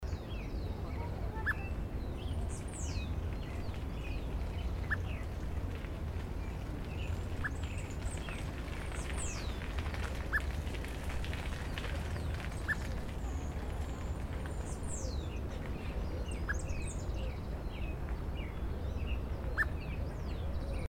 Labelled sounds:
Creamy-bellied Thrush (Turdus amaurochalinus)
- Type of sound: call
- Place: Costanera Sur Ecological Reserve, Buenos Aires, Argentina
- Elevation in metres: 2
- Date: 2011-11-01